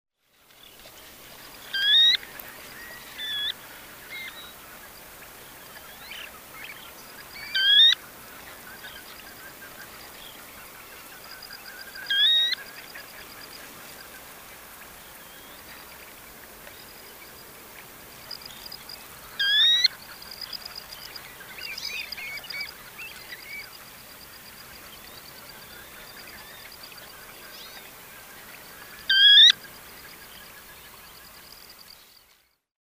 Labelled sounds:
Baird's Sandpiper (Calidris bairdii)
- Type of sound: call
- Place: Twin Lakes Golf Course, Willcox, Arizona, United States
- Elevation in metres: 1300
- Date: 2019-08-01 15:04